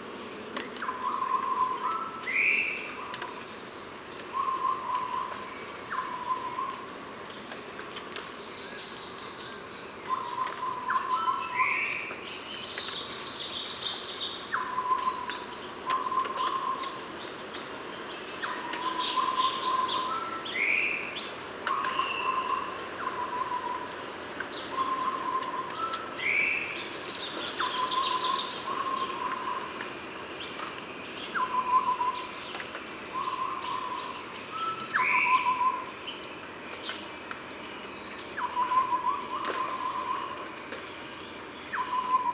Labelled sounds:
Taiwan Scimitar Babbler (Pomatorhinus musicus)
- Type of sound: song